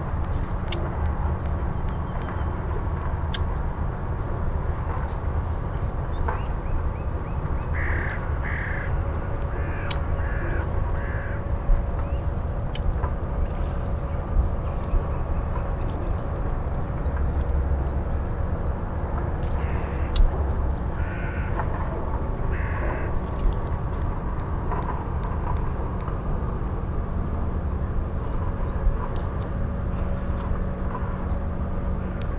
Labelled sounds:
Sedge Warbler (Acrocephalus schoenobaenus)
- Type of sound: call